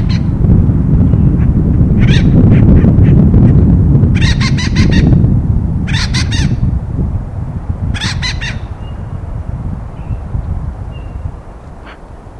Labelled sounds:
Acorn Woodpecker (Melanerpes formicivorus)
- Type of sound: call